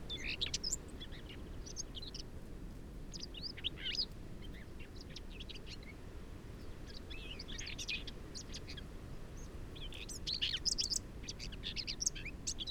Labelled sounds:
Common Whitethroat (Curruca communis)
- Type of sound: song